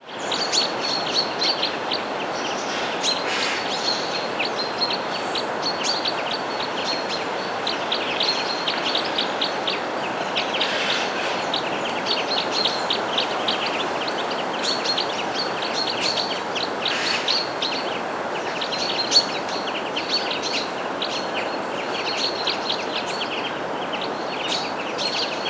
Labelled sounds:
Red Crossbill (Loxia curvirostra)
- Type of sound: flight call
- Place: Viikki-Vanhankaupunginlahti, Helsinki, Uusimaa, Finland
- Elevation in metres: 0
- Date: 2022-10-07 10:10